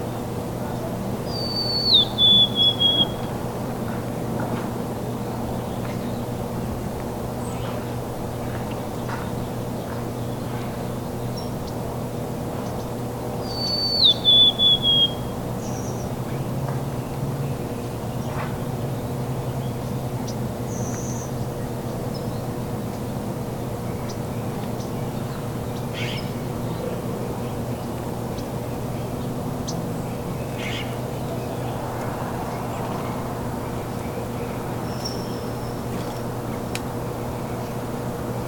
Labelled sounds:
Golden-crowned Sparrow (Zonotrichia atricapilla)
- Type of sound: song